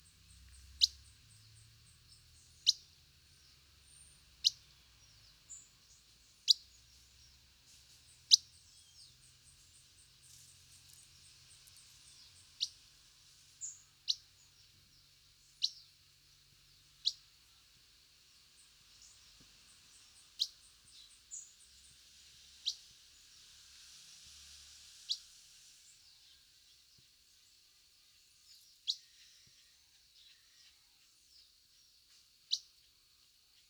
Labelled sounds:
Least Flycatcher (Empidonax minimus)
- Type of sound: call
- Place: Oaxaca International Airport (near Santa Cruz Xoxocotlán), Santa Cruz Xoxocotlán, Oaxaca, Mexico
- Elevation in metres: 1500
- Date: 2022-10-02 09:45